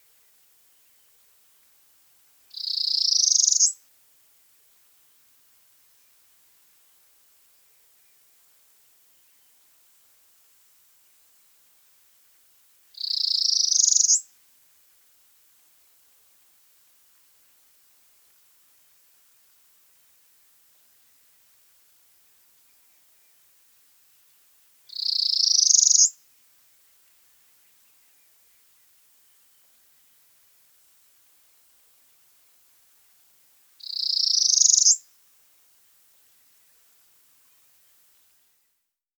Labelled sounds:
Northern Parula (Setophaga americana)